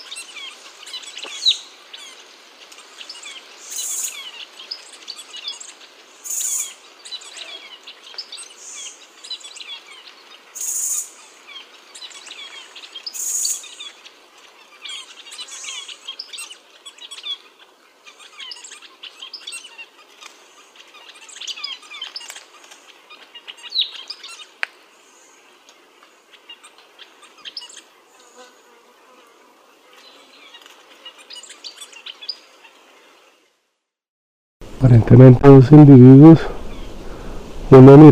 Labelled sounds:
Chestnut-breasted Chlorophonia (Chlorophonia pyrrhophrys)